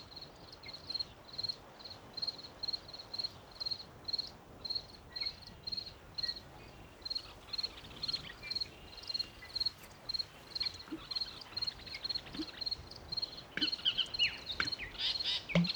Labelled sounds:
American Bittern (Botaurus lentiginosus)
- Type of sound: song